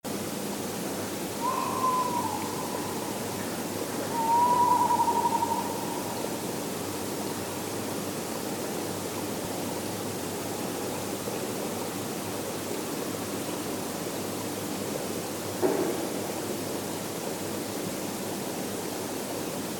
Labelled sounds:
Tawny Owl (Strix aluco)
- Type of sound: song
- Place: Gavel, Rimbo, Uppland, Sweden
- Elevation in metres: 30
- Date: 2020-02-14 04:00
- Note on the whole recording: Strix aluco, song, not sure if it's female or male is heard throughout Strix uralensis, female, bark 02:44.0-02:56.3 Strix uralensis, male, song 05:26.0-08:11 Aegolius funereus, male, song 07:25.7 08:11.1 07:13.5 07:30.3 an unknown is heard, also upload as Mystery recording XC528367 SNR 15dB(ISO/ITU)